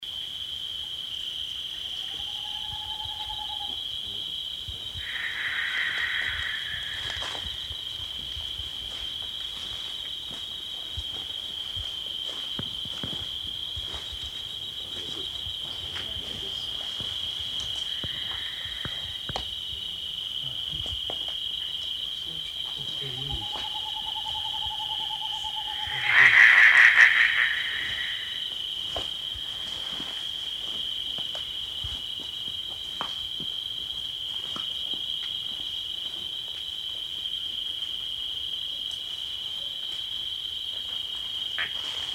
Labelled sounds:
'Santa Marta' Screech-Owl (Megascops sp)
- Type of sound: song
- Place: Magdalena: San Lorenzo ridge, Sierra Nevada de Santa Marta, Colombia
- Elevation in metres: 1800
- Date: 2007-02-09 20:00
- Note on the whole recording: Photographed and filmed. Humid forest. Krabbe (2008) cut 3. Tape reference: B 155-173, -185, -191, -197, -206, -212, -226